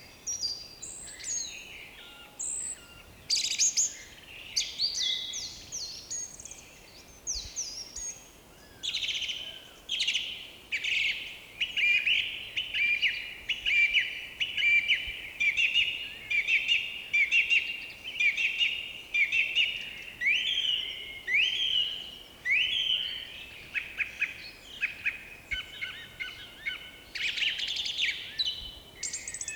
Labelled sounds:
Song Thrush (Turdus philomelos)
- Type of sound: song